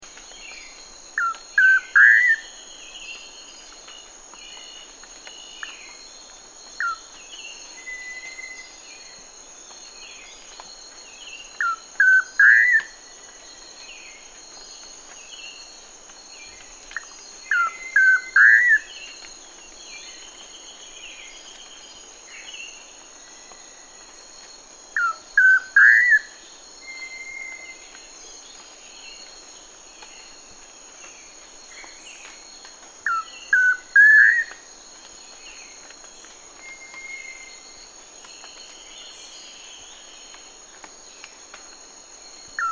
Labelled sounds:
Choco Poorwill (Nyctiphrynus rosenbergi)
- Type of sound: song
- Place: Playa de Oro, Esmeraldas, Ecuador
- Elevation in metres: 250
- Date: 2012-02-23 06:00
- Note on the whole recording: natural vocalization from an unseen bird singing about 4m off the ground